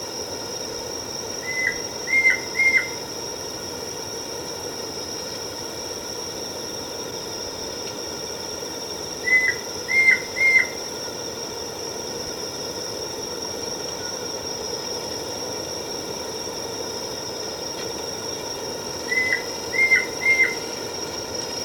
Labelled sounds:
White-bellied Antpitta (Grallaria hypoleuca)